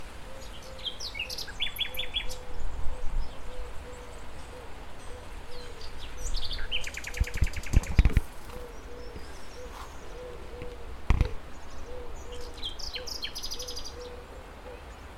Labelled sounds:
Common Nightingale (Luscinia megarhynchos)
- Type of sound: call, subsong
- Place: Baix Camp (near Cambrils), Tarragona, Catalunya, Spain
- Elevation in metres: 0
- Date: 2020-06-11 11:30